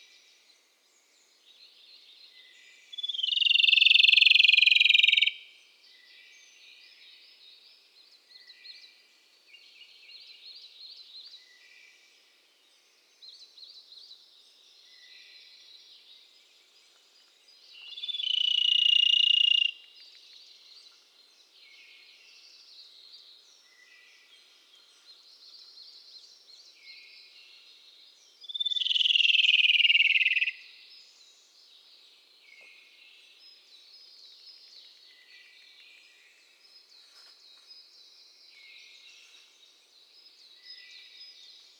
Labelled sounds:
Rufous-tailed Robin (Larvivora sibilans)
- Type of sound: song